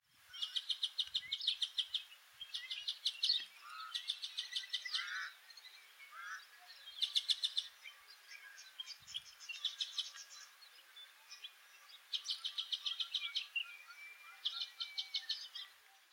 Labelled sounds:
Grey-headed Kingfisher (Halcyon leucocephala)
- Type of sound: call
- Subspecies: leucocephala
- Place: Technopôle, Dakar, Senegal
- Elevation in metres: 0
- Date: 2016-05-07 08:30
- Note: Single bird singing while perched